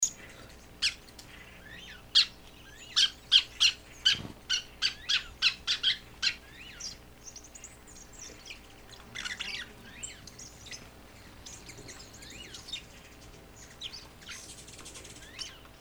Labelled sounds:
Canyon Towhee (Melozone fusca)
- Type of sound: call, call chatter
- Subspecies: mesoleuca
- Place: Portal, Arizona, United States
- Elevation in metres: 1400
- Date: 2012-08-27 10:16